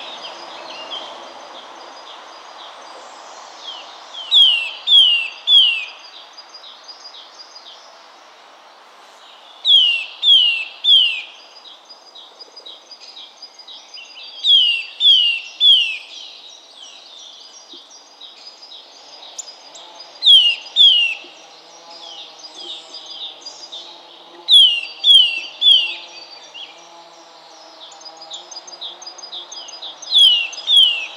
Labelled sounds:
Eurasian Nuthatch (Sitta europaea)